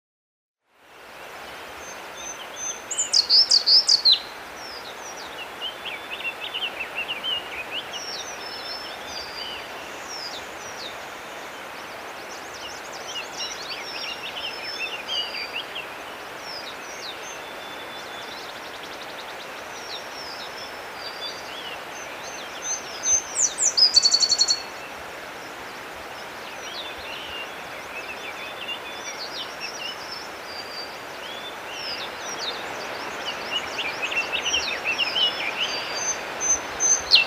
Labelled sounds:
Indian Blue Robin (Larvivora brunnea)
- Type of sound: song
- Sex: male
- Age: adult
- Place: Trongsa, Bhutan
- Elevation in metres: 2500
- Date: 1994-05-15 08:30